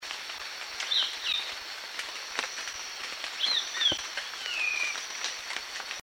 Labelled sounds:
Band-tailed Manakin (Pipra fasciicauda)
- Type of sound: song
- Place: Reserva Extrativista Alto Juruá. Pedra Pintada, Brazil
- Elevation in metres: 240
- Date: 1999-09-16 16:30
- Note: Várzea forest - natural call of male - seen well after playback - uncertain whether short notes before downslurred note are by the same bird or another individual of Pipra fasciicauda or a different species